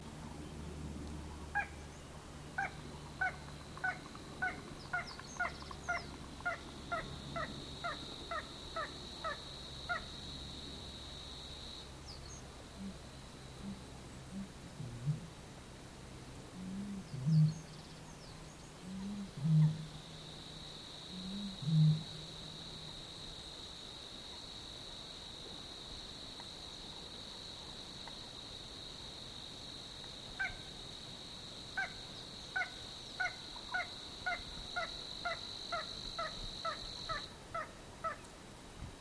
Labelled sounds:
Little Crake (Zapornia parva)
- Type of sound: song
- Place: Westhavelland (near Nauen), Brandenburg, Germany
- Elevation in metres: 30
- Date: 2014-04-16 19:30